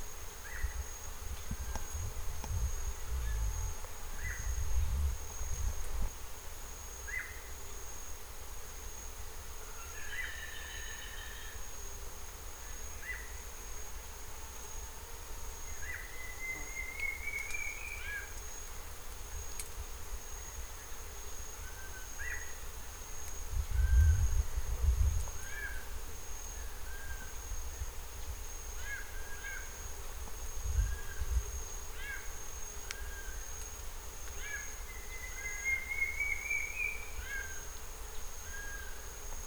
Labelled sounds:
Speckle-breasted Antpitta (Cryptopezus nattereri)
- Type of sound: song